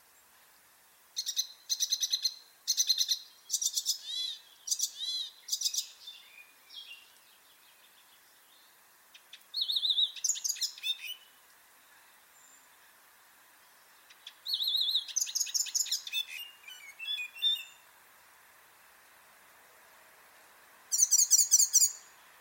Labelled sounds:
Icterine Warbler (Hippolais icterina)
- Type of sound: song